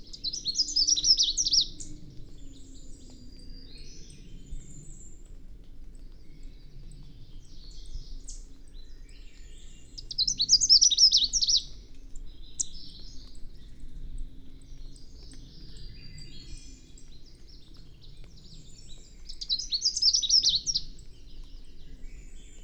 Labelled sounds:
Canada Warbler (Cardellina canadensis)
- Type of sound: song